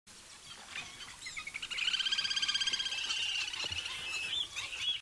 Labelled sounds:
Little Grebe (Tachybaptus ruficollis)
- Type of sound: song
- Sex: female, male
- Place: brazo del este, sevilla, andalucía, Spain
- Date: 2016-01-22